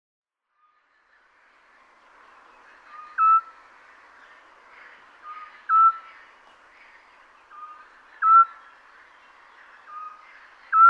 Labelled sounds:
Eurasian Scops Owl (Otus scops)
- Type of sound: duet
- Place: Sharyn river hunting cabins, Kazakhstan
- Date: 2023-05-18 20:30